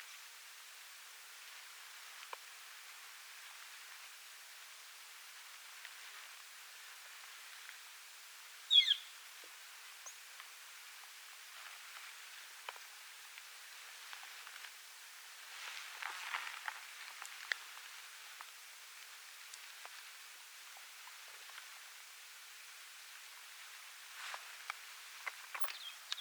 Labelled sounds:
Grey Thrasher (Toxostoma cinereum)
- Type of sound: song